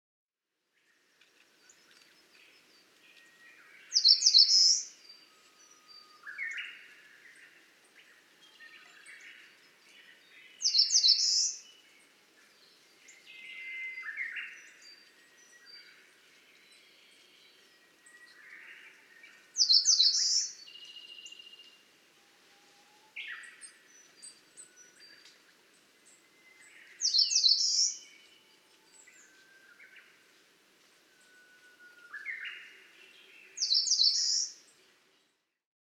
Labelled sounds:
Eastern Crowned Warbler (Phylloscopus coronatus)
- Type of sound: song
- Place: Oketo Lake forest, Hokkaido, Japan
- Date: 2015-06-02 9:00